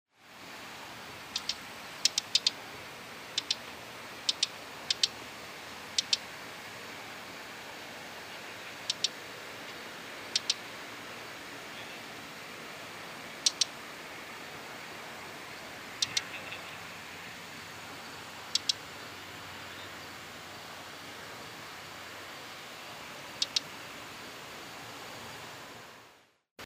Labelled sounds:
Green Kingfisher (Chloroceryle americana)
- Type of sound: call
- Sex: female
- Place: South Padre Is, Birding and Nature Center, Cameron County, Texas, United States
- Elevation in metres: 0
- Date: 2017-12-14 15:21